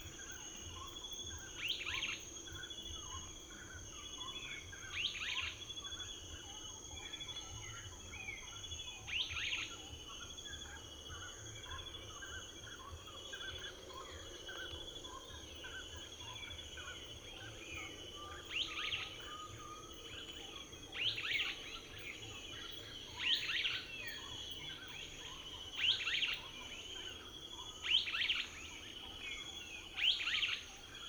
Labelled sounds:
Streaked Flycatcher (Myiodynastes maculatus)
- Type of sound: song
- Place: Los Ciervos, Guarayos, Departamento de Santa Cruz, Bolivia
- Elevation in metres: 260
- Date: 2022-12-04 04:59